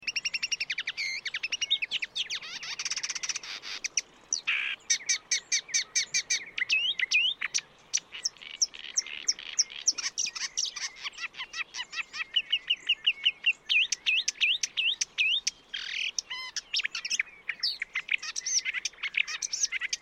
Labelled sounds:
Marsh Warbler (Acrocephalus palustris)
- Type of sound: song
- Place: Ottenby, Öland, Sweden
- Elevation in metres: 10
- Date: 2016-05-28 00:00
- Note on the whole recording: SNR 57dB(ISO/ITU) Obs på Artportalen